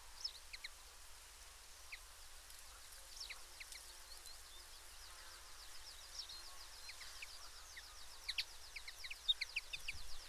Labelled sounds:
Common Linnet (Linaria cannabina)
- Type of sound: song